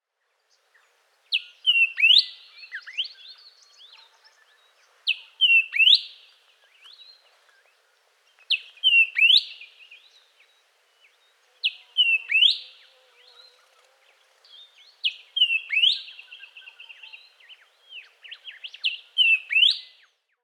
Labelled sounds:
Southern Scrub Robin (Drymodes brunneopygia)
- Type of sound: song
- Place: Gluepot, South Australia, Australia
- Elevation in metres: 60
- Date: 2016-08-31 09:00